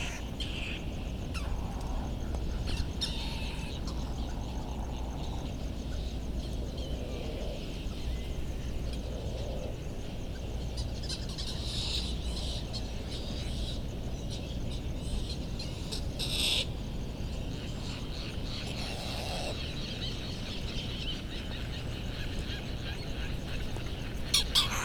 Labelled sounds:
Bonin Petrel (Pterodroma hypoleuca)